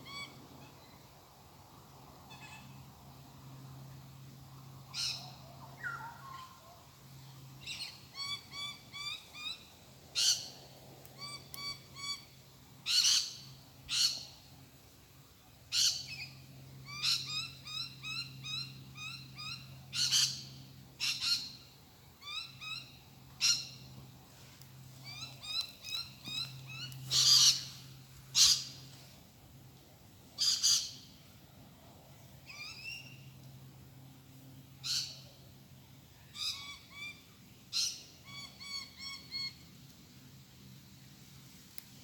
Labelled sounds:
Yellow-throated Miner (Manorina flavigula)
- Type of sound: song